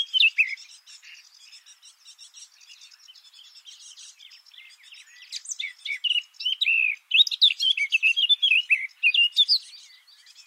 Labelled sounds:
Eurasian Blackcap (Sylvia atricapilla)
- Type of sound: song